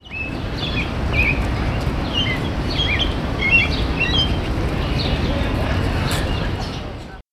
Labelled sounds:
American Robin (Turdus migratorius)
- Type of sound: song
- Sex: male
- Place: Central Park, New York city, USA, United States
- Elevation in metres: 20
- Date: 2011-05-09 10:00